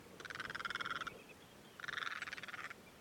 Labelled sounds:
Great Egret (Ardea alba)
- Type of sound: flight call
- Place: Filim, Al Wusta Governorate, Oman
- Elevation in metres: 0
- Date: 2023-10-26 16:00
- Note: Typical call of the flight. +12dB